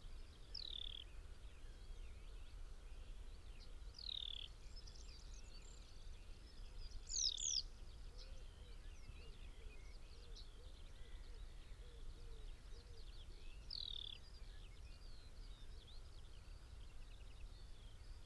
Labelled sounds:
Western Yellow Wagtail (Motacilla flava)